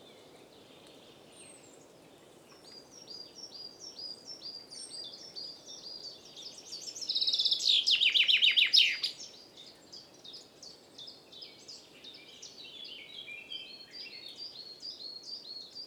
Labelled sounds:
Common Chaffinch (Fringilla coelebs)
- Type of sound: song